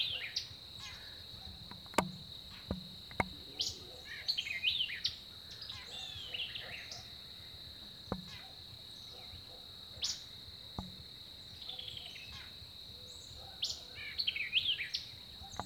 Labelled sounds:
White-eyed Vireo (Vireo griseus)
- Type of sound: call